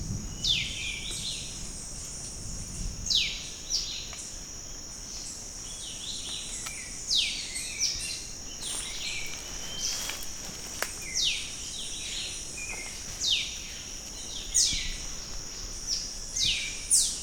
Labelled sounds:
White-winged Shrike-Tanager (Lanio versicolor)
- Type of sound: call
- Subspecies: versicolor
- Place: Unnamed ridgeline abovePueblo Libre, Provincia de Tocache, San Martín, Peru
- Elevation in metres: 1000
- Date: 2017-09-14 11:30